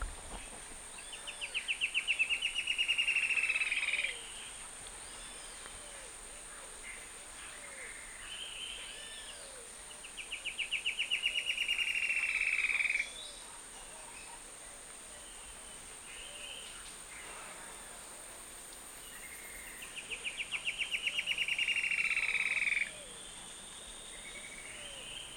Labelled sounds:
Leaden Antwren (Myrmotherula assimilis)
- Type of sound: song
- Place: Baures (near El Cafetal), Itenez, Beni Department, Bolivia
- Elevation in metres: 160
- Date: 2021-05-11 09:40